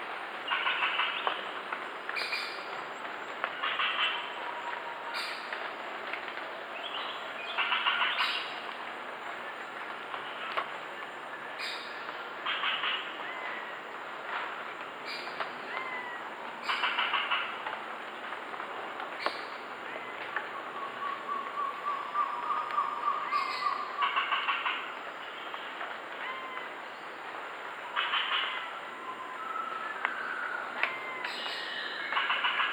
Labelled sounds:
Diard's Trogon (Harpactes diardii)
- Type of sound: song